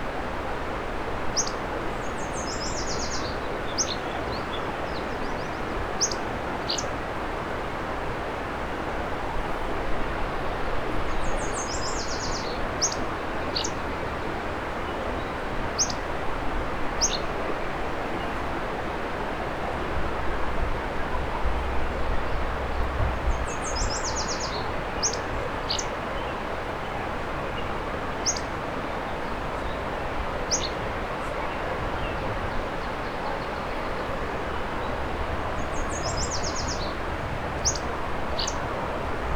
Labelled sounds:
Hammond's Flycatcher (Empidonax hammondii)
- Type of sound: song